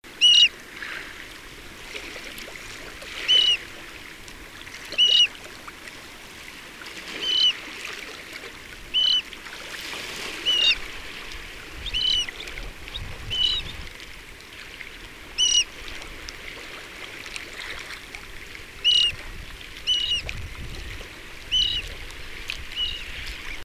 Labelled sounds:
Sandwich Tern (Thalasseus sandvicensis)
- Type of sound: flight call
- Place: Nowy Dwór Gdański County, Pomeranian Voivodeship, Poland
- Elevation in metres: 0
- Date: 2013-09-07 15:56
- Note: Bird flying to colony